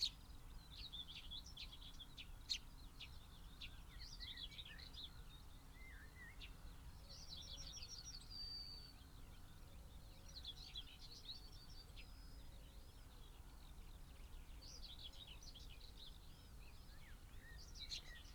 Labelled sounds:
Common Whitethroat (Curruca communis)
- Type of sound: song